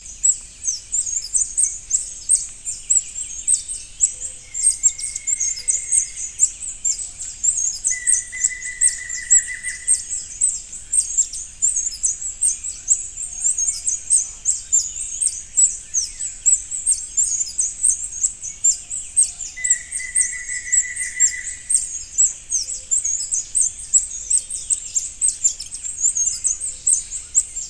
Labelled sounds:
Stripe-throated Hermit (Phaethornis striigularis)
- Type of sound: song
- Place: Bonampak, Chiapas, Mexico
- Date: 2003-04-09 08:45
- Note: ID certainty 100%. (Archiv. tape 163 side A track 9 seq. A)